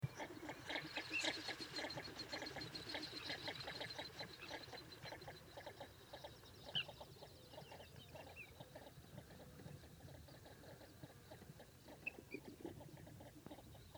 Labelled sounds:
Northern Shoveler (Spatula clypeata)
- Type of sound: call
- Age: adult
- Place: San Simon Cienega, Cochise County, Arizona, United States
- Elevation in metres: 1100
- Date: 2020-04-14 07:09
- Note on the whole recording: flock of seven males and two females in circling flight before landing again; interval shortened at 0:18 by four seconds